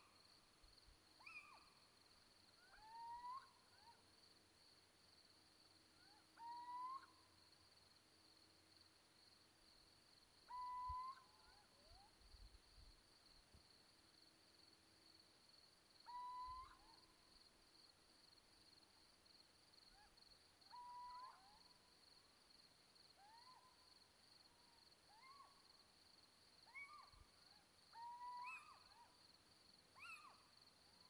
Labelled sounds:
Little Owl (Athene noctua)